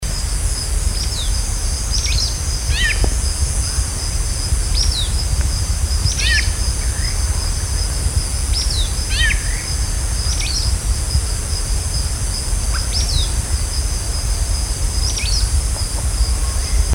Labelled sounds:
Southern Scrub Flycatcher (Sublegatus modestus)
- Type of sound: dawn song
- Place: Santiago del Estero: Destacamento El Guayacán, PN Copo, Argentina
- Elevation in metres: 180
- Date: 2021-11-14 19:51